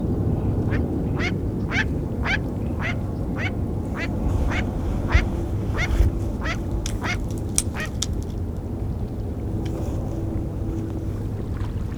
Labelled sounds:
American Black Duck (Anas rubripes)
- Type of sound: call
- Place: Sandy Hook, Monmouth Co., NJ, United States
- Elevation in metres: 0
- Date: 2022-12-02 08:00